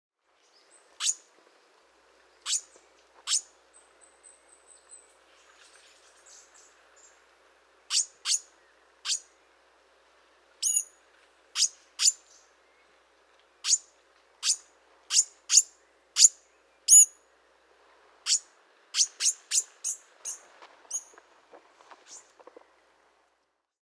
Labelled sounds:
Yellow-throated Bush Tanager (Chlorospingus flavigularis)
- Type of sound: call
- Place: Fortuna forest reserve, Panama
- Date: 2015-03-04 15:00